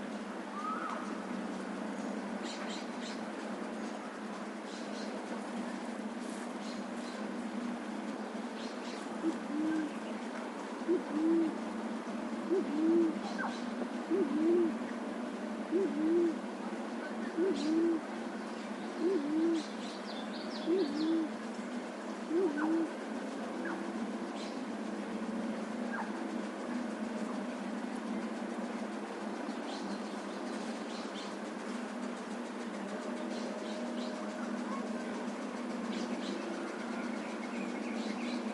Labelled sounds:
Band-tailed Pigeon (Patagioenas fasciata)
- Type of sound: song